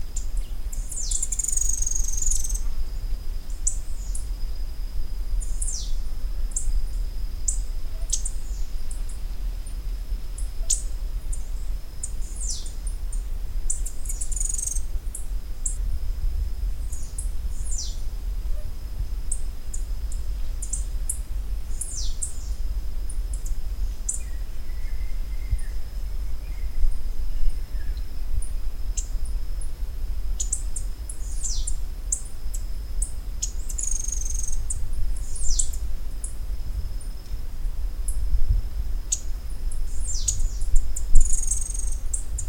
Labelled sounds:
Hooded Tanager (Nemosia pileata)
- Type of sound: song
- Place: Bonfinópolis, Goiás, Brazil
- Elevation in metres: 900
- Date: 2019-03-23 08:15